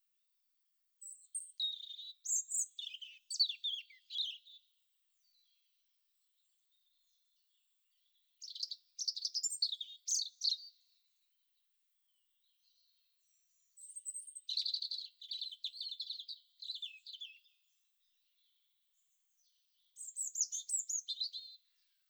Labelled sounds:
European Robin (Erithacus rubecula)
- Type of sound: dawn song